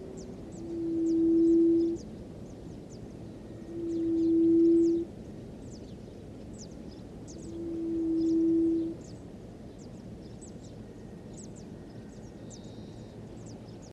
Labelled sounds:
Common Buttonquail (Turnix sylvaticus)
- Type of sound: song